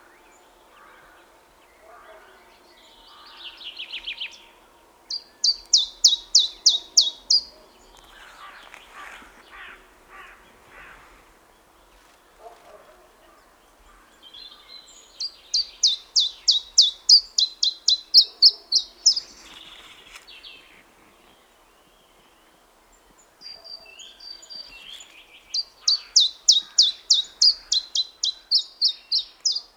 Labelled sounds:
Common Chiffchaff (Phylloscopus collybita)
- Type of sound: song